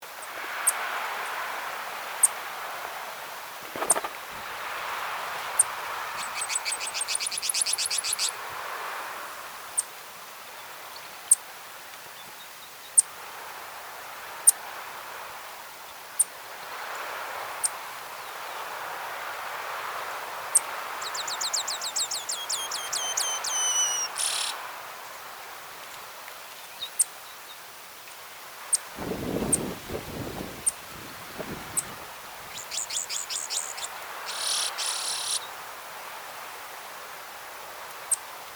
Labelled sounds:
Grassland Yellow Finch (Sicalis luteola)
- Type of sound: call, song
- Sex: male
- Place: Puesto de los Cisnes, Lago Buenos Aires, Santa Cruz, Argentina
- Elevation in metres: 360
- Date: 2018-01-01 10:30
- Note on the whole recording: About 20ft away in mattoral on edge of a marshy grassland. Quite a few other individuals in the area